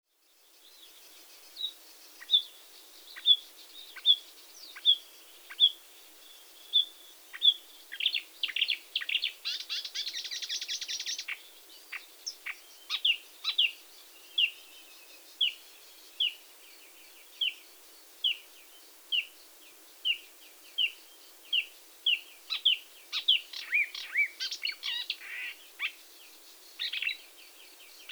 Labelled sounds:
Marsh Warbler (Acrocephalus palustris)
- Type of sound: song
- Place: Hornborgasjön, Västra Götalands län, Sweden
- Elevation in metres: 120
- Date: 1975-06-16 00:00